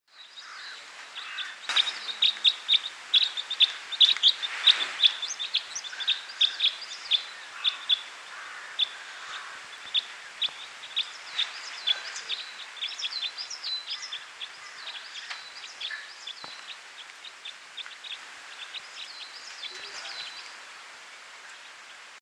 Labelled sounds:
Red Crossbill (Loxia curvirostra)
- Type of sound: flight call
- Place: Obersaxen, Bezirk Surselva, Graubünden, Switzerland
- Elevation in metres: 1593
- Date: 2015-03-15 16:26
- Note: flock of 5 birds